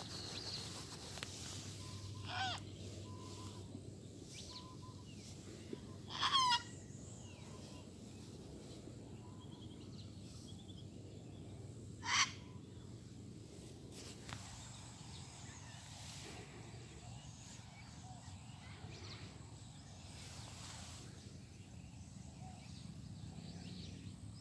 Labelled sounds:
Sulphur-crested Cockatoo (Cacatua galerita)
- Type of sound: call